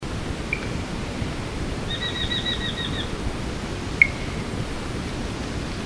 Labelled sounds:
Paramo Tapaculo (Scytalopus opacus)
- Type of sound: call
- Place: Tungurahua: 1 km SE Lag. del Tambo, Cordillera de los Llanganates, Ecuador
- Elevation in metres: 3700
- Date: 1992-05-02 16:20
- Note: Llanganates, Tungurahua province. Tape ref. ILA 38-39